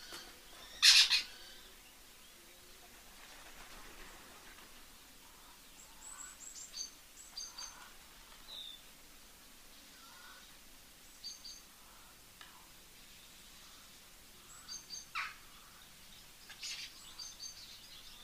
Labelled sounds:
Lesser Kestrel (Falco naumanni)